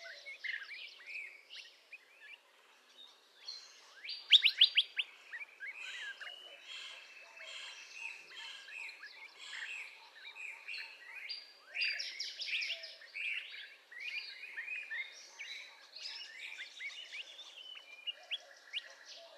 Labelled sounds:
Curve-billed Thrasher (Toxostoma curvirostre)